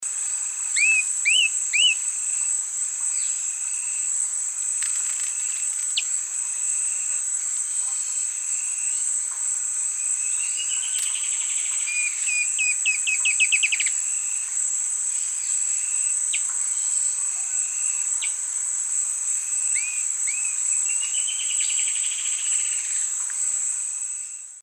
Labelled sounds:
Pygmy Antwren (Myrmotherula brachyura)
- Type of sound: call, song, song and two different calls
- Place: Serra dos Carajás. Rio Parauapebas, Brazil
- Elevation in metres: 170
- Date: 2002-01-29 16:34